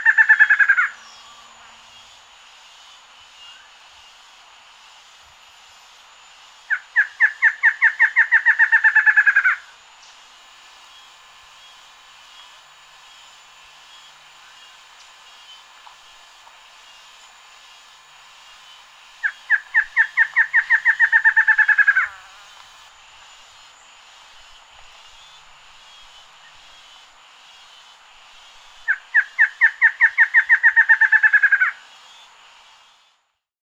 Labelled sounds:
Bar-crested Antshrike (Thamnophilus multistriatus)
- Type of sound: song